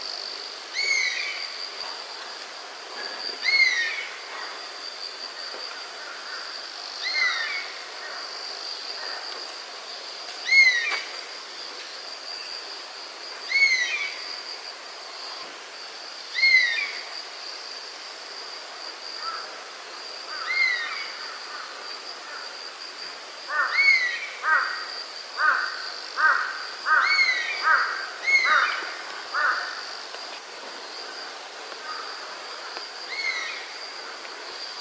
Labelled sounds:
Crested Honey Buzzard (Pernis ptilorhynchus)
- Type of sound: call
- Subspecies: orientalis
- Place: Morioka Zoological Park ZOOMO, Morioka City, Iwate Prefecture, Japan
- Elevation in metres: 260
- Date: 2022-09-08 13:00